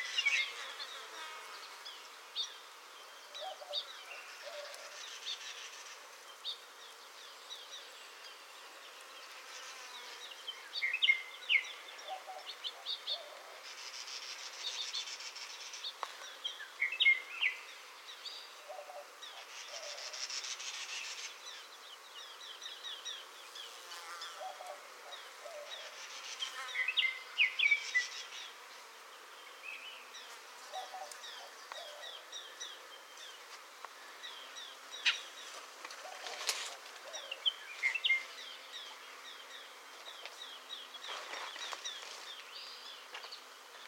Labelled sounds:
Scott's Oriole (Icterus parisorum)
- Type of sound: song